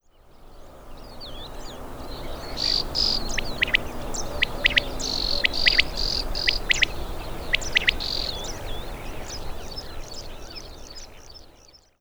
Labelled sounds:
Common Quail (Coturnix coturnix)
- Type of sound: song
- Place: Emek HaMayanot (near Tirat Zvi), Yizrael, North District, Israel
- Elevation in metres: -200
- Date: 2023-01-28 07:30
- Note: One of relatively few freshly cut alfalfa fields in the general area - a little west of the south end of the fishponds at Tirat Tsvi